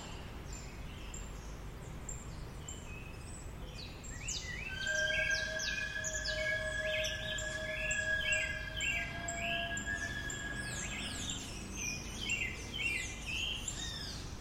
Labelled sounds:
Black-billed Thrush (Turdus ignobilis)
- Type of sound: dawn song